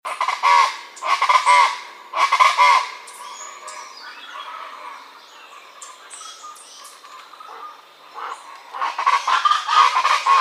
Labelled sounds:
Rufous-vented Chachalaca (Ortalis ruficauda)
- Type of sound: song
- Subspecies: ruficauda
- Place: Yacambu NP, Lara, Venezuela
- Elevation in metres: 1500
- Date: 2009-02-19